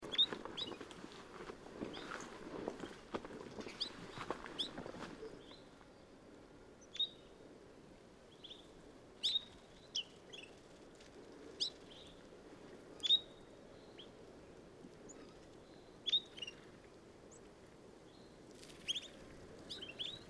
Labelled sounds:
Yemen Linnet (Linaria yemenensis)
- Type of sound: call
- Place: السودة, Abha, Aseer Province, Saudi Arabia
- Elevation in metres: 2800
- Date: 2022-08-17 12:30